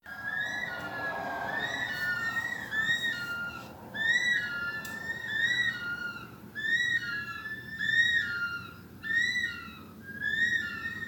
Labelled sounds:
Bush Stone-curlew (Burhinus grallarius)
- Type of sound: call
- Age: adult
- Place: Aspley, Brisbane City, Queensland, Australia
- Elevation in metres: 30
- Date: 2020-10-13 03:11
- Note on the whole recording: pair giving loud (weelo) territorial call, then making louder calls as flying off to take up new station